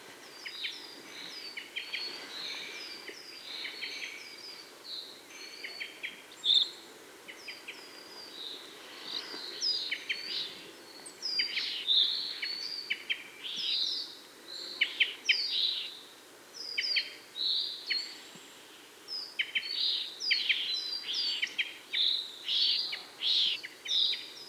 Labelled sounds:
Red Crossbill (Loxia curvirostra)
- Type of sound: call
- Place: Quenza, Corse-du-Sud, Corse, France
- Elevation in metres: 1200
- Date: 2019-04-06 07:00